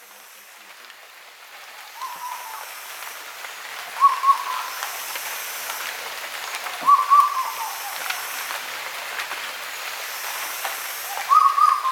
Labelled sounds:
Black-billed Koel (Eudynamys melanorhynchus)
- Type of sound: call
- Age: adult
- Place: Dumoga Timur, Bolaang Mongondow Regency, North Sulawesi, Indonesia
- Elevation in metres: 120
- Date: 2022-09-17 08:30
- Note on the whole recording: Natural vocalizations from single individual perched in tree on foothills at about 280 meters elevation. It is rainy day and there is considerable background noise from rain on forest canopy